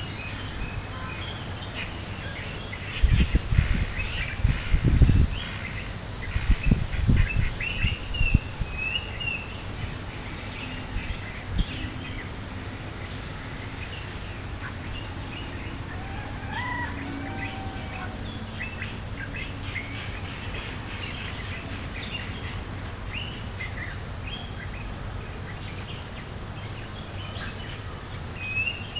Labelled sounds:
Klaas's Cuckoo (Chrysococcyx klaas)
- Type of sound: song